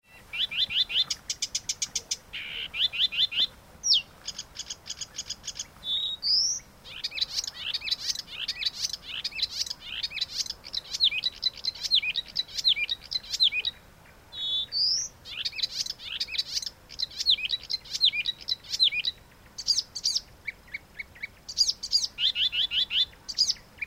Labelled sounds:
Blyth's Reed Warbler (Acrocephalus dumetorum)
- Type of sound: song
- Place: Działdowo (near Kurki), działdowski, warmińsko-mazurskie, Poland
- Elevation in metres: 140
- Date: 2017-05-28 00:00
- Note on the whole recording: The same bird XC372442